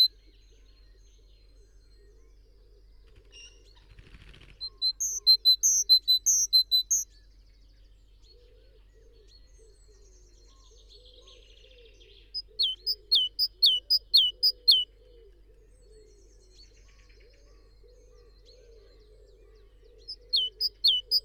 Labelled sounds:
Great Tit (Parus major)
- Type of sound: song